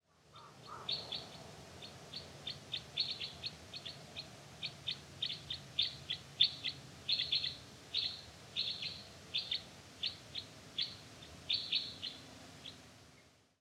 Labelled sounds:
Red Crossbill (Loxia curvirostra)
- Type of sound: flight call
- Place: Bullmark, Umeå Municipality, Västerbotten County, Sweden
- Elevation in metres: 70
- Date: 2024-03-06 10:00